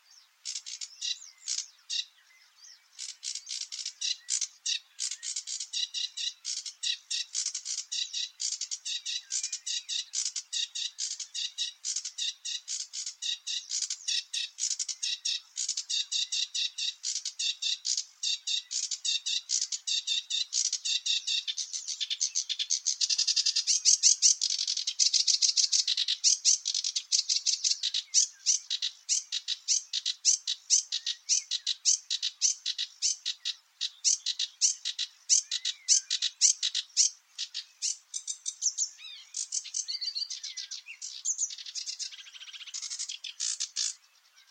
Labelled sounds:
Sedge Warbler (Acrocephalus schoenobaenus)
- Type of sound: song